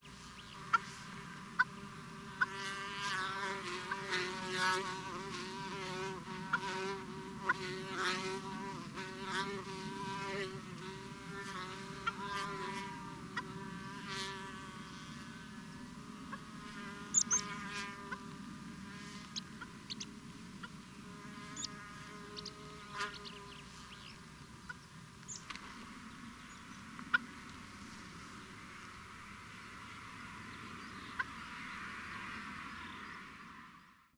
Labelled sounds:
Willow Ptarmigan (Lagopus lagopus)
- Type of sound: alarm call
- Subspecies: scotica
- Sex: female
- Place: North York Moors National Park, North Yorkshire, United Kingdom
- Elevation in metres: 340
- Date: 2013-07-08 11:56